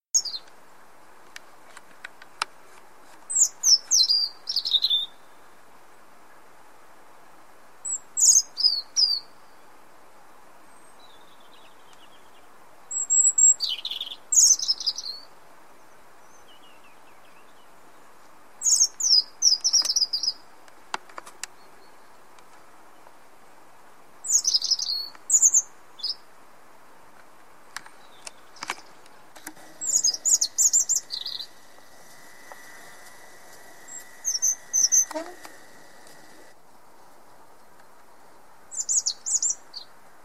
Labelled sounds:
European Robin (Erithacus rubecula)
- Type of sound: song
- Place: Le Rozier, Lozère, Occitanie, France
- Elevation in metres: 550
- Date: 2015-11-15 10:30